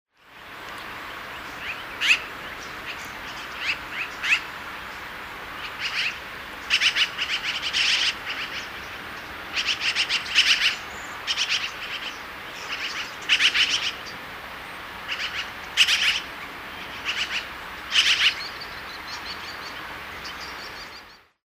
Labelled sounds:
Yellow-billed Magpie (Pica nuttalli)
- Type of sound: call
- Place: Lone Tree Rd (near Hollister), San Benito County, California, United States
- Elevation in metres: 170
- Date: 2017-01-25 07:44
- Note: pair, rapid calling when Red-tailed Hawk flew over